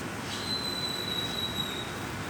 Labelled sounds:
Great-tailed Grackle (Quiscalus mexicanus)
- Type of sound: call
- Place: Coatzacoalcos, Coatzacoalcos Municipality, Veracruz, Mexico
- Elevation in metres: 10
- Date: 2023-11-27 14:50